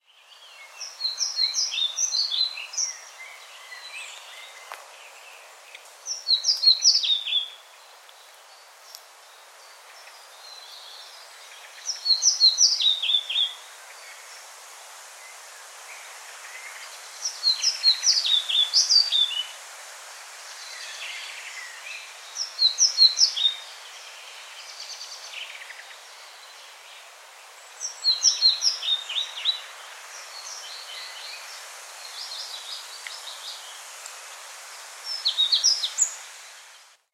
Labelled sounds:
European Pied Flycatcher (Ficedula hypoleuca)
- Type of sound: song
- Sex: male
- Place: Deelen, Ede, Gelderland, Netherlands
- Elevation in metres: 80
- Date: 2013-05-22 11:30
- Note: A male with a slightly aberrant song (e.g. listen at 0:34). Same bird as XC215606 Modified slightly (noise removal, high-pass filtering)